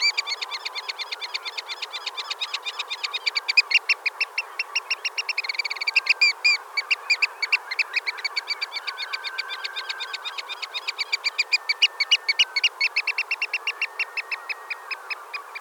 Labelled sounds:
Eurasian Oystercatcher (Haematopus ostralegus)
- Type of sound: call